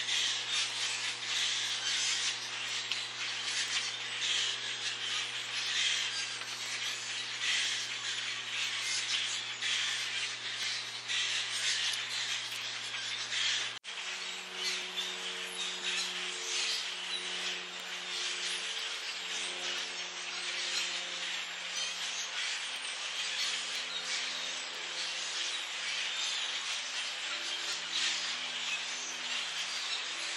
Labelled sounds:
Common Grackle (Quiscalus quiscula)